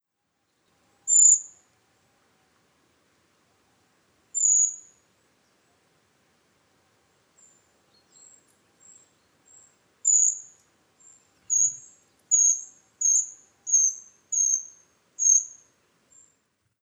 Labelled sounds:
Eurasian Treecreeper (Certhia familiaris)
- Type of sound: call
- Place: Sönnerstgrundet, Umeå, Västerbottens län, Sweden
- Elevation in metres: 0
- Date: 2022-08-19 05:30